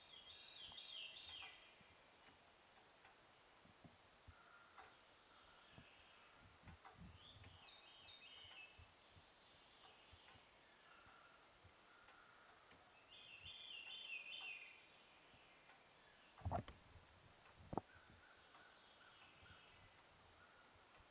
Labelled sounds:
Veery (Catharus fuscescens)
- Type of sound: song